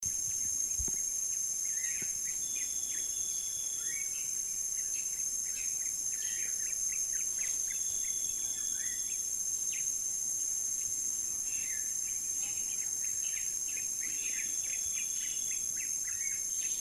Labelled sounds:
Chestnut-throated Apalis (Apalis porphyrolaema)
- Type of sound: song
- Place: Bwindi impenetrable Park, Bufumbira (near Kisoro), Kisoro, Western Region, Uganda
- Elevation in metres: 2100
- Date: 2018-01-24 10:00